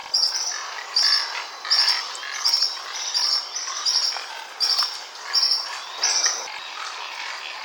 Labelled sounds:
Common Tody-Flycatcher (Todirostrum cinereum)
- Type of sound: song
- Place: Costa del Este, near Panama City, Panama
- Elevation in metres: 0
- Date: 2020-05-19 07:14